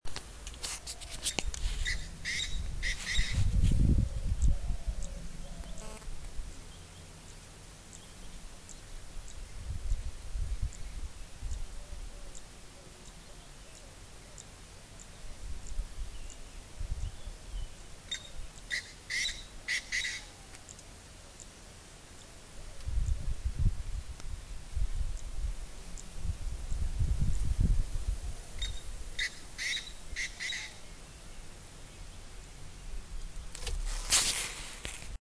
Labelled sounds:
Painted Francolin (Francolinus pictus)
- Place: BELGAUM KARNATAKA INDIA, India
- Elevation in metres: 780
- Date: 2012-09-23